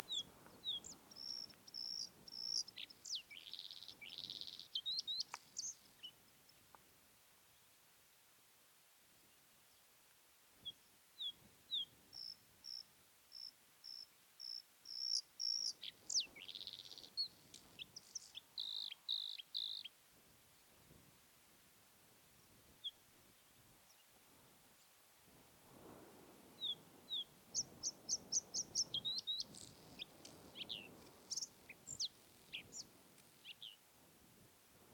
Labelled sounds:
Bluethroat (Luscinia svecica)
- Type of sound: song
- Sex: male
- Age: adult
- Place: Noyelles-sur-Mer, Somme, Hauts-de-France, France
- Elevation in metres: 10
- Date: 2020-06-12 13:47